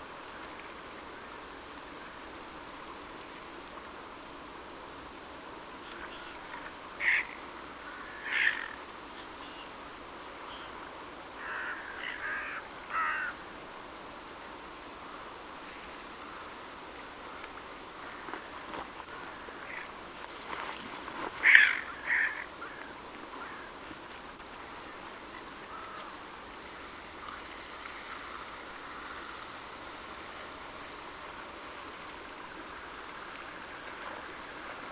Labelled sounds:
Smew (Mergellus albellus)
- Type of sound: alarm call